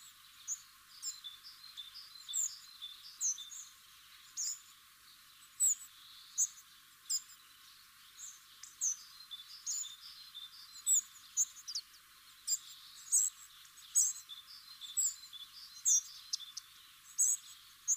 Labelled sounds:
Spotted Flycatcher (Muscicapa striata)
- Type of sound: Song